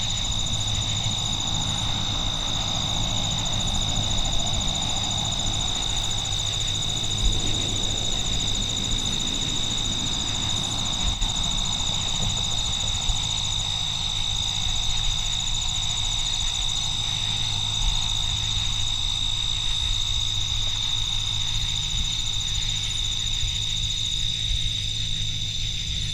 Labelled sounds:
Black-horned tree cricket (Oecanthus nigricornis)
- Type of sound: calling song